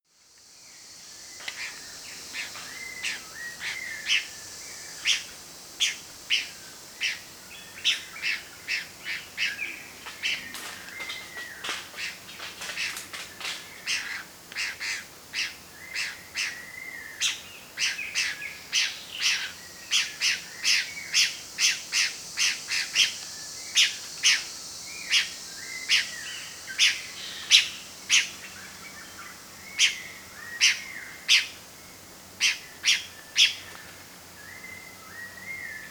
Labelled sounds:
Abbott's Babbler (Malacocincla abbotti)
- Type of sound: alarm call, call
- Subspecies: abbotti
- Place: Khlong Mon Substation, Khlong Saeng Wildlife Sanctuary, Suratthani Province, Thailand
- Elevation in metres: 100
- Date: 2016-03-26 07:10